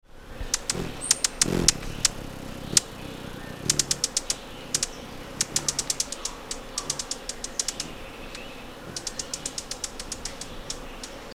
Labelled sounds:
Blue-vented Hummingbird (Saucerottia hoffmanni)
- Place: Santa Rosa National Park, Costa Rica
- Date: 2006-05-03